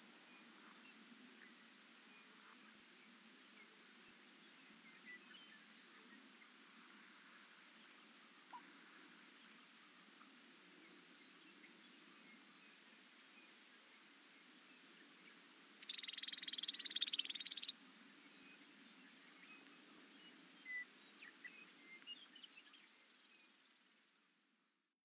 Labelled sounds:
Western Meadowlark (Sturnella neglecta)